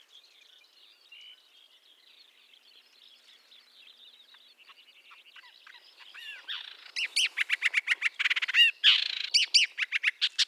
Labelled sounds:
Thick-billed Warbler (Arundinax aedon)
- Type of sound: song